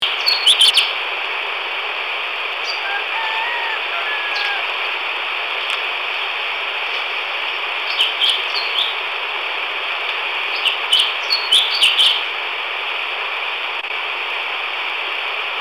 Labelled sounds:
Orange-bellied Leafbird (Chloropsis hardwickii)
- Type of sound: call
- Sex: male
- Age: adult
- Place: Putao Township (near Kharjo Khar), Putao, Kachin, Myanmar
- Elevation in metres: 420
- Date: 2011-03-15 08:30